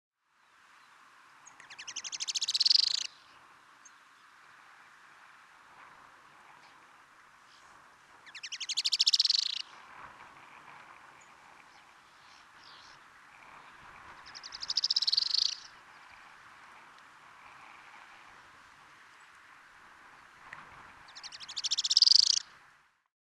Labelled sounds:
Puna Canastero (Asthenes sclateri)
- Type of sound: song
- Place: El Condor, Pampa de Achala, Córdoba, Argentina
- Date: 2013-10-26 08:00